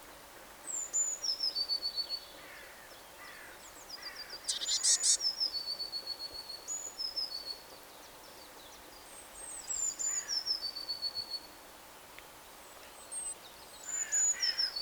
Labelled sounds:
Eurasian Blue Tit (Cyanistes caeruleus)